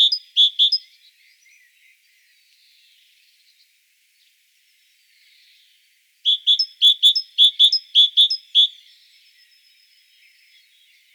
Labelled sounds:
Great Tit (Parus major)
- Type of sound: song